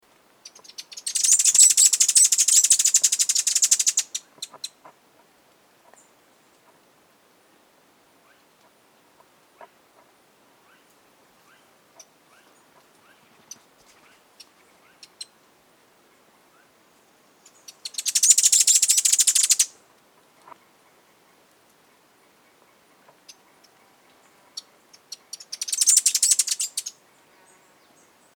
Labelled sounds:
Piura Hemispingus (Sphenopsis piurae)
- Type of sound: song
- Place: Utuana NR, Loja, Ecuador
- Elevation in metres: 2500
- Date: 2018-03-27